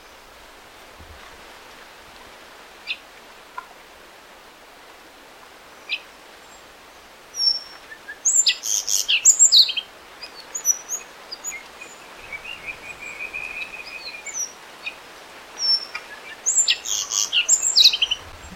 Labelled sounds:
White-bellied Bush Chat (Saxicola gutturalis)
- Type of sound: call, song
- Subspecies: gutturalis
- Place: Roti Island, Indonesia
- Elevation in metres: 10
- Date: 2015-06-19 09:00